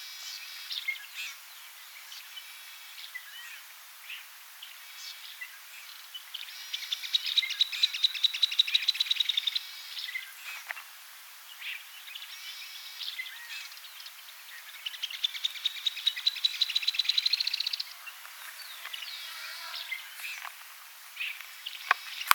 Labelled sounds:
Dusky-tailed Canastero (Pseudasthenes humicola)
- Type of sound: song